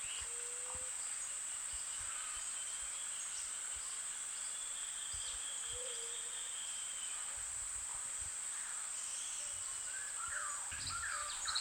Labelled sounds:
Rufous-browed Peppershrike (Cyclarhis gujanensis)
- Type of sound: song